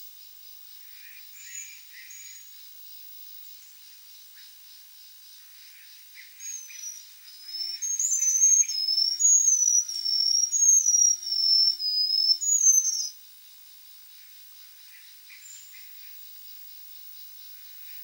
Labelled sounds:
Rufous-browed Flycatcher (Anthipes solitaris)
- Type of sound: song